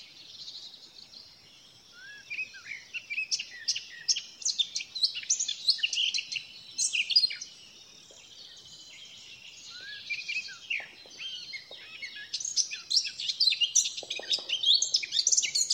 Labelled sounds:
Eurasian Blackcap (Sylvia atricapilla)